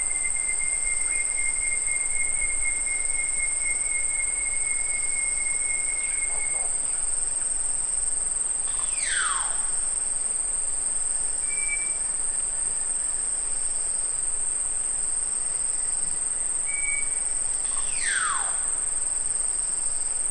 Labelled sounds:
Casqued Oropendola (Cacicus oseryi)
- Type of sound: song